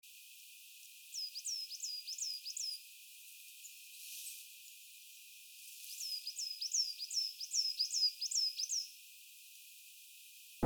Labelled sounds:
Coal Tit (Periparus ater)
- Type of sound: song
- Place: Cheboksary, gorod Cheboksary, Республика Чувашская - Чувашия, Russian Federation
- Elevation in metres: 190
- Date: 2014-03-22 12:30